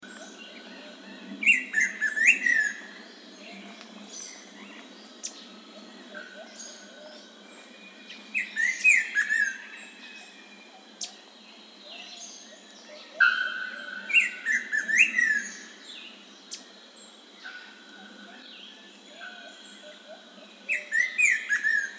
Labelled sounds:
Black-throated Grosbeak (Saltator fuliginosus)
- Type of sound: song
- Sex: male
- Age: adult
- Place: Reserva Biológica do Tinguá, Nova Iguaçu, RJ, Brazil
- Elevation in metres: 750
- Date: 2021-07-28 07:30